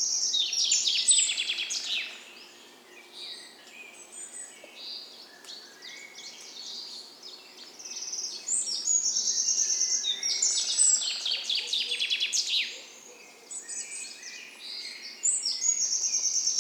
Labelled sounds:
Eurasian Wren (Troglodytes troglodytes)
- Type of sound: song